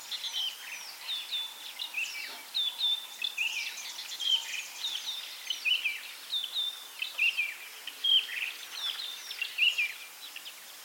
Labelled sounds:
Anteater Chat (Myrmecocichla aethiops)
- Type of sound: song
- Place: Lake Elementaita, Kenya
- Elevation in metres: 1800
- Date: 2011-11-23 07:00
- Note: Recorded near the shore of Lake Elementaita, James Bradley solved the ID on this recording